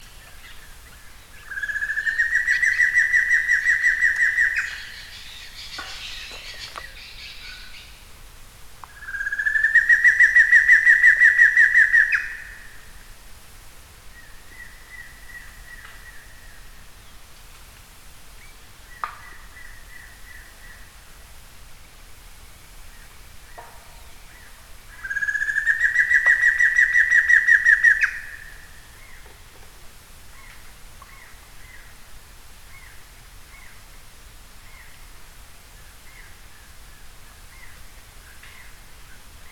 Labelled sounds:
Giant Antshrike (Batara cinerea)
- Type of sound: song
- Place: Intervales National Park, Sao Paulo, Brazil
- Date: 2004-08-06 16:00
- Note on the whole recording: ID certainty 100%. (Archiv. tape 332 side A track 36 seq. A)